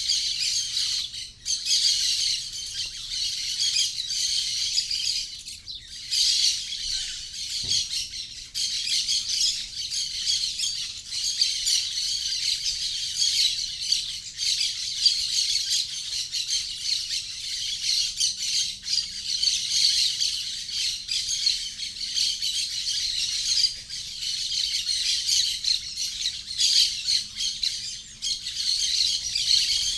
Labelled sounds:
Yellow-chevroned Parakeet (Brotogeris chiriri)
- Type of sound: song